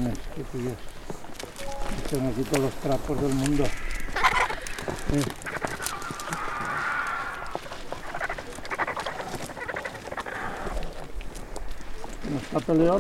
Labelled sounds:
Griffon Vulture (Gyps fulvus)
- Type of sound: call